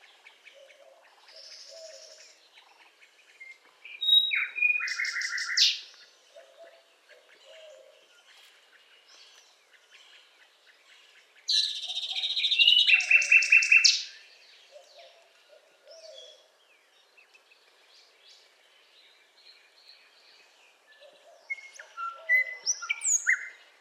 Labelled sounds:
Sinaloa Wren (Thryophilus sinaloa)